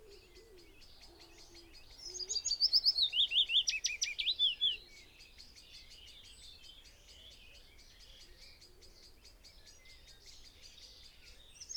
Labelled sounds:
Willow Warbler (Phylloscopus trochilus)
- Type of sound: song